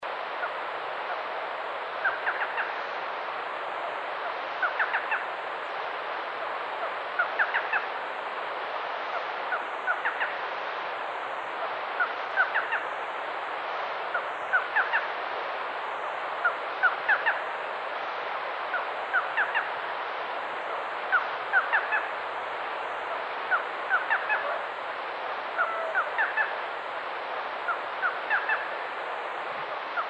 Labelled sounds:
Barred Forest Falcon (Micrastur ruficollis)